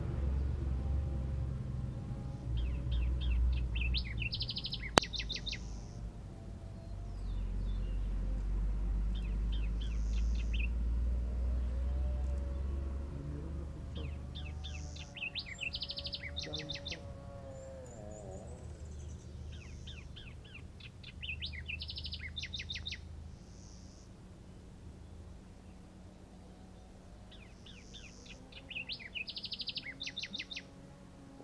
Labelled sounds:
House Wren (Troglodytes aedon)
- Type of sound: song
- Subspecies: musculus
- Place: San Marcos, La Calera, Cundinamarca, Colombia
- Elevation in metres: 2900
- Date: 2017-03-02 07:45
- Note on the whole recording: Habitat was cattle pastures with fragmented scrubby forest in the hills outside Bogota (on the road from La Calera to Parque Natural Nacional Chingaza)